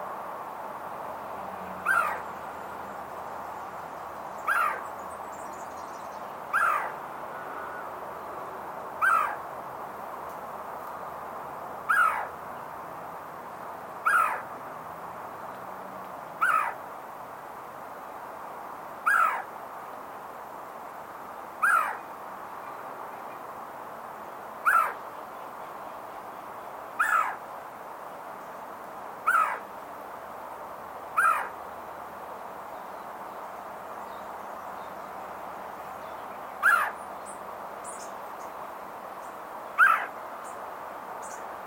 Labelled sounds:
Spotless Crake (Zapornia tabuensis)
- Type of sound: call